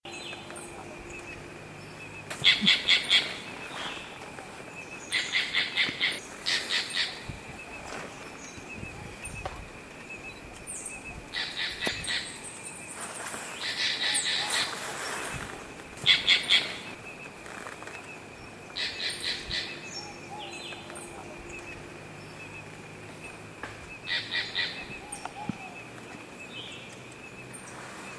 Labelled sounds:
Inca Jay (Cyanocorax yncas)
- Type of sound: call
- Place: San Isidro - Andes, Venezuela
- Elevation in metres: 1500
- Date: 2009-01-03 09:00